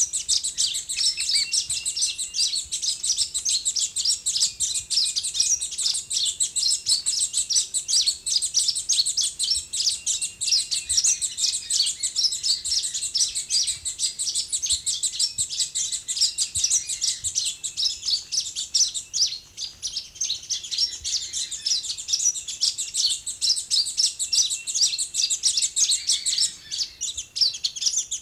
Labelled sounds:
Santa Marta Warbler (Myiothlypis basilica)